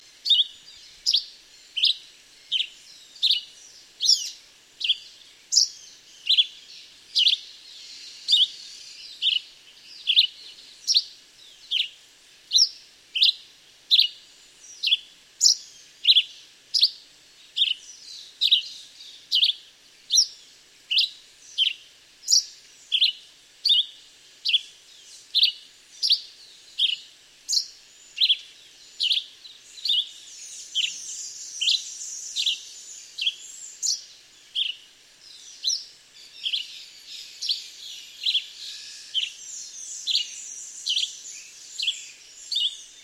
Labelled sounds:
Yellow-green Vireo (Vireo flavoviridis)
- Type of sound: song
- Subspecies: flavoviridis
- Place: Mecayapan, Mecayapan, Veracruz, Mexico
- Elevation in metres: 320
- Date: 2017-06-27 09:00